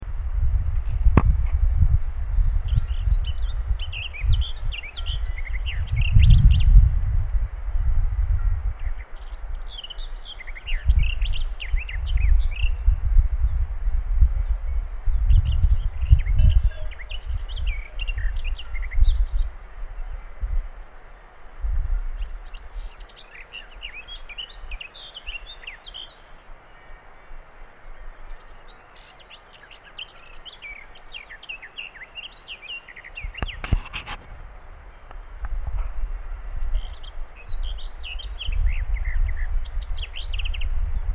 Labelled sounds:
Garden Warbler (Sylvia borin)
- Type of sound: song
- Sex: male
- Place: Moso in Passiria, Südtirol, Trentino-Alto Adige, Italy
- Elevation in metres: 1800
- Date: 2019-06-27 08:30
- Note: recording not modified, habitat: South exposed alder scrub